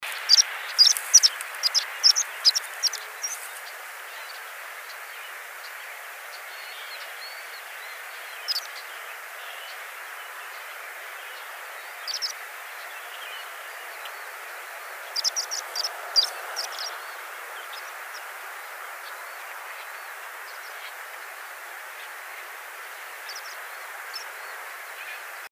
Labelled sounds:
Horned Lark (Eremophila alpestris)
- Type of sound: call
- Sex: male
- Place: Orland Grassland, Cook County, Illinois, United States
- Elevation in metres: 220
- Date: 2016-04-19 07:11
- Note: Calls from what was presumably a male chasing what I assume was a female